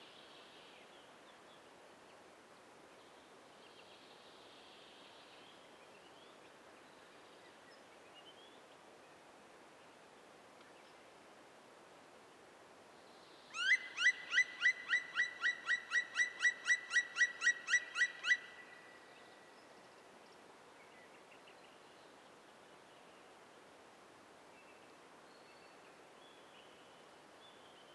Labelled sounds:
Black Woodpecker (Dryocopus martius)
- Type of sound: song